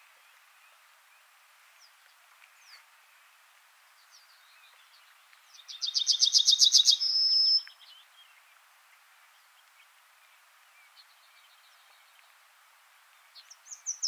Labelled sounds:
Yellowhammer (Emberiza citrinella)
- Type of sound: song